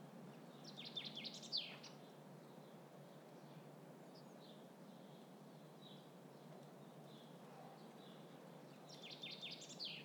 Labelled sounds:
Common Chaffinch (Fringilla coelebs)
- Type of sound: call